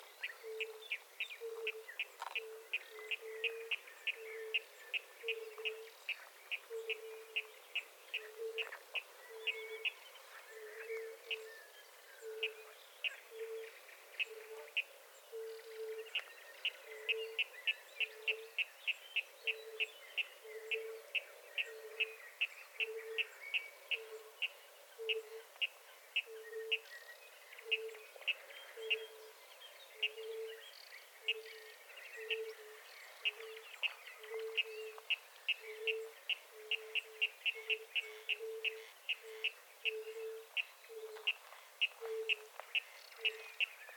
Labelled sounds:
Water Rail (Rallus aquaticus)
- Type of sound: call
- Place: Gmina Trzcianne, łomżyński, podlaskie, Poland
- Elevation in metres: 100
- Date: 2019-06-03 21:30